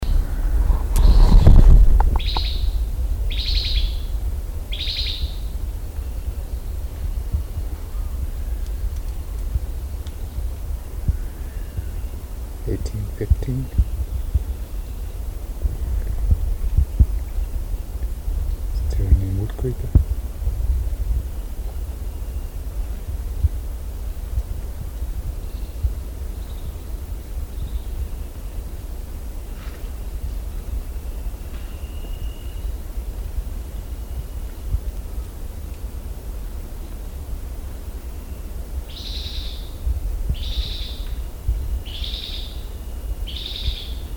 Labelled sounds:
Tyrannine Woodcreeper (Dendrocincla tyrannina)
- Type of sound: call, song
- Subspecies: tyrannina
- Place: Napo: 'Cabañas San Isidro', 1-2 km SW Cosanga, Ecuador
- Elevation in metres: 2050
- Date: 2003-11-16 18:15